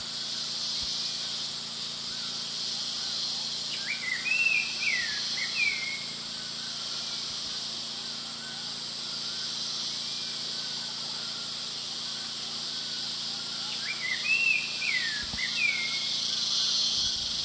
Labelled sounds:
Slate-colored Grosbeak (Saltator grossus)
- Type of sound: song